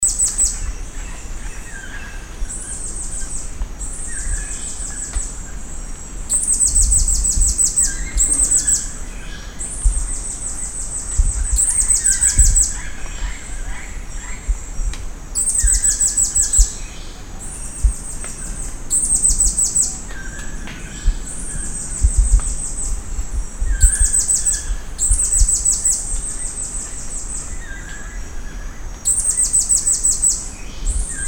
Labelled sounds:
Blue-throated Sapphire (Chlorestes eliciae)
- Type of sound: song